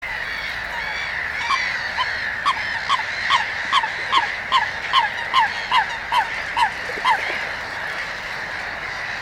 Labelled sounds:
Eurasian Coot (Fulica atra)
- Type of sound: call
- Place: Alatyrsky District, Chuvashia, Russian Federation
- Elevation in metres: 80
- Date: 2016-04-10 05:00